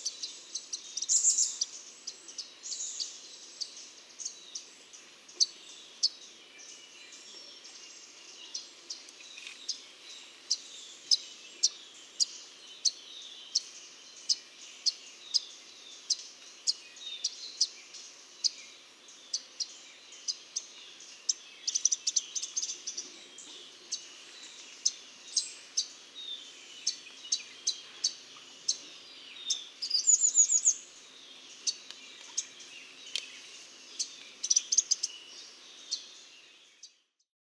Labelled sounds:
Crimson-backed Sunbird (Leptocoma minima)
- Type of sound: call